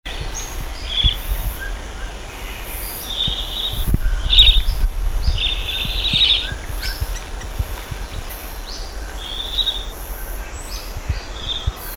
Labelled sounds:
Brown-backed Parrotlet (Touit melanonotus)
- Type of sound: flight call
- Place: Intervales State Park, São Paulo, Brazil
- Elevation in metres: 850
- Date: 2011-02-10 07:55
- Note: 71 birds flying